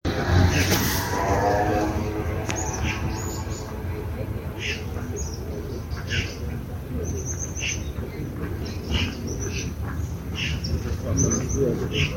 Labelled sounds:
European Crested Tit (Lophophanes cristatus)
- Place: Barcelonès (near Barcelona), Barcelona, Catalunya, Spain
- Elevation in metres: 160
- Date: 2022-10-03 15:30